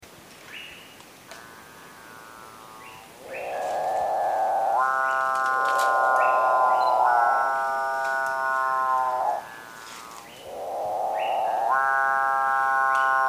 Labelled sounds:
Capuchinbird (Perissocephalus tricolor)
- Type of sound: song
- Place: Karanambu Ranch, Guyana
- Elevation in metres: 90
- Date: 2014-01-24 07:30